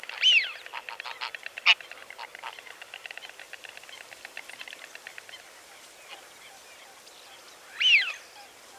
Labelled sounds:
Eurasian Wigeon (Mareca penelope)
- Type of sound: call, song
- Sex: male
- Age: adult
- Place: Hesse (near Echzell), Darmstadt, Hessen, Germany
- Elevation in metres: 120
- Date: 2021-03-24 11:45